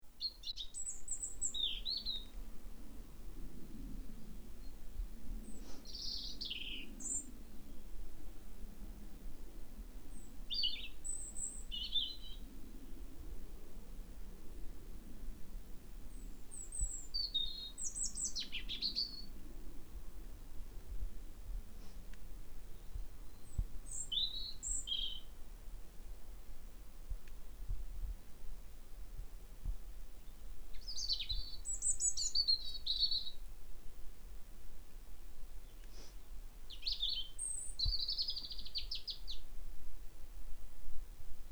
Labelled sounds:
European Robin (Erithacus rubecula)
- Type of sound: song
- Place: PN de Monfrague, Extremadura, Spain
- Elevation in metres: 280
- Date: 2018-03-21 14:30
- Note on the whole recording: Recorded on a Tascam DR-05 using a Polsen SCL-1075 microphone, amplified on GarageBand. Individual singing amidst thick tree canopy along inclined hiking trail